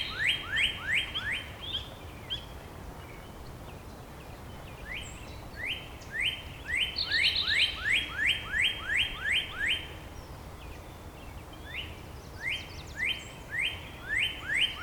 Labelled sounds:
Northern Cardinal (Cardinalis cardinalis)
- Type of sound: song